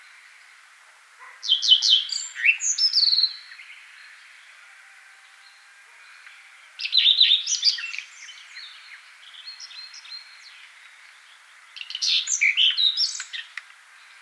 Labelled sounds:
Common Redstart (Phoenicurus phoenicurus)
- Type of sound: song
- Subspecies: samamisicus
- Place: Ananuri, Zotikiantkari, Mtskheta-Mtianeti, Georgia
- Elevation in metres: 850
- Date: 2019-06-01 04:30